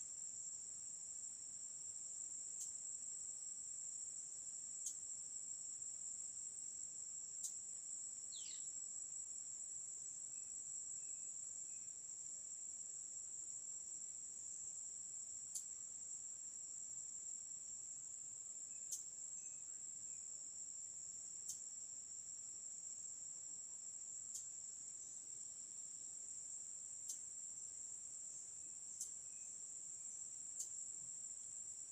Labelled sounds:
Orange-billed Sparrow (Arremon aurantiirostris)
- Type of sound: call